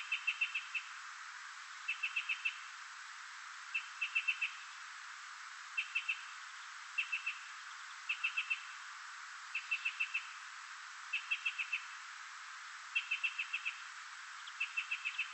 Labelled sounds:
Red Crossbill (Loxia curvirostra)
- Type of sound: call